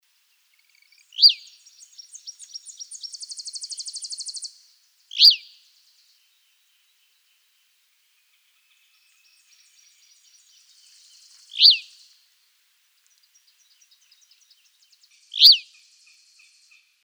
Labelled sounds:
Alder Flycatcher (Empidonax alnorum)
- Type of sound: call
- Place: Pipeline Mainline Road, Fort Nelson, British Columbia, Canada
- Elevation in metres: 300
- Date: 2014-06-17 07:38
- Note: over-recorded, but provides a local series of this call (like a song-phrase)